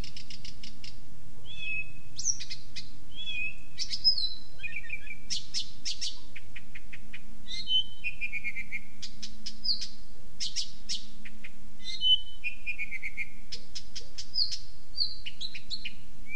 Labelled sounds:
Blyth's Reed Warbler (Acrocephalus dumetorum)
- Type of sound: song